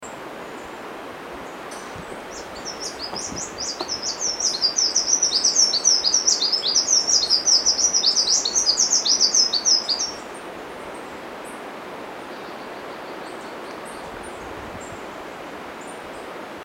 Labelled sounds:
Collared Whitestart (Myioborus torquatus)
- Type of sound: song
- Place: Copey District, Dota, San José, Costa Rica
- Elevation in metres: 2600
- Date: 2019-07-25 08:00